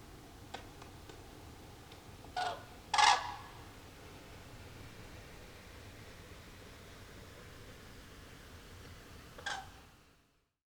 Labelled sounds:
Common Crane (Grus grus)
- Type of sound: nocturnal flight call